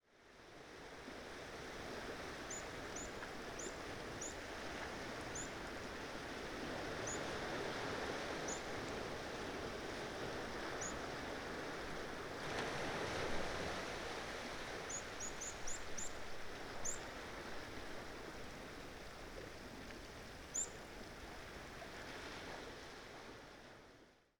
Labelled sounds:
European Rock Pipit (Anthus petrosus)
- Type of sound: call
- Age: adult
- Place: Highland Council, Scotland, United Kingdom
- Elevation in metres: 0
- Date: 2022-01-14 10:22